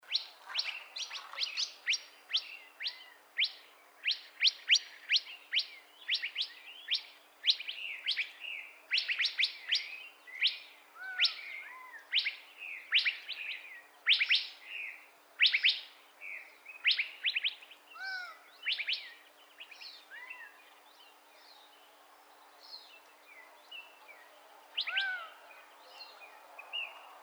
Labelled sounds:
Curve-billed Thrasher (Toxostoma curvirostre)
- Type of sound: call
- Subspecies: celsum
- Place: Portal, Arizona, United States
- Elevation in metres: 1400
- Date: 2013-05-15 05:31
- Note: excited outburst (missed first part) for unknown reason, variety of calls